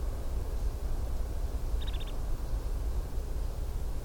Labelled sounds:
Snow Bunting (Plectrophenax nivalis)
- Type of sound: nocturnal flight call
- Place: Cavan-Monaghan (near Millbrook), Peterborough County, Ontario, Canada
- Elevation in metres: 240
- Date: 2021-12-15 01:00
- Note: Nocturnal flight call recording station. SNBU "rattle call"